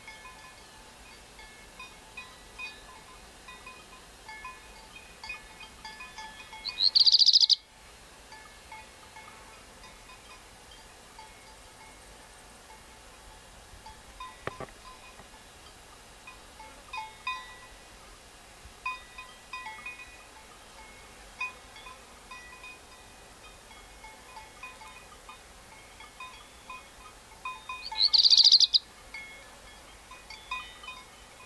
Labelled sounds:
Black Redstart (Phoenicurus ochruros)
- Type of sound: song